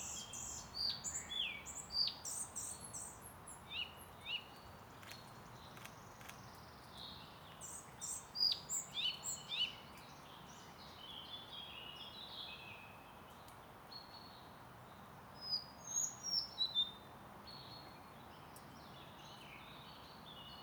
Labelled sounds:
Collared Flycatcher (Ficedula albicollis)
- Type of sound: song